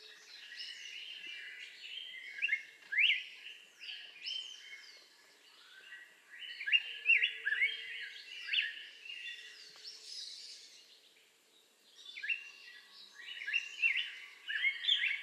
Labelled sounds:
Yellow Grosbeak (Pheucticus chrysopeplus)
- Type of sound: dawn song